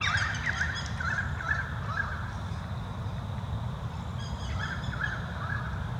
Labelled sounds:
Collared Sparrowhawk (Accipiter cirrocephalus)
- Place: Fadden Pines, Australian Capital Territory, Australia
- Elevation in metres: 600
- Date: 2020-10-24 17:23